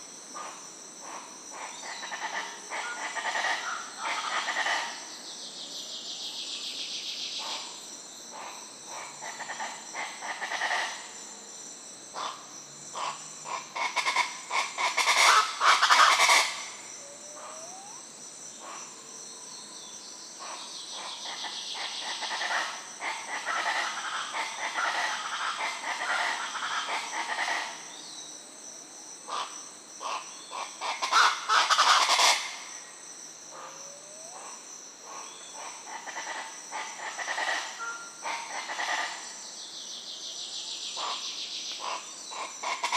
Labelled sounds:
Colombian Chachalaca (Ortalis columbiana)
- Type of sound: song